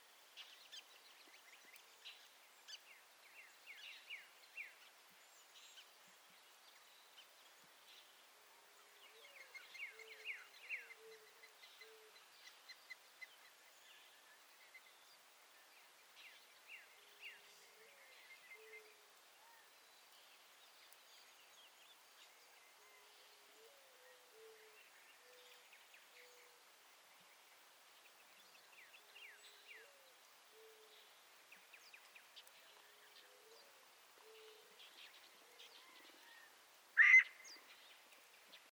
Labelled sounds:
Scaled Quail (Callipepla squamata)